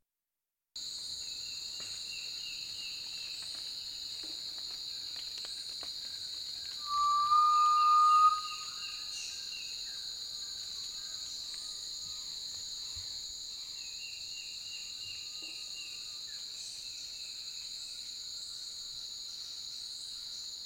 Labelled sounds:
Cinereous Tinamou (Crypturellus cinereus)
- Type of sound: song
- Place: PNN Chiribiquete, Solano, Caquetá, Colombia
- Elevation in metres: 350
- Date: 2000-01-01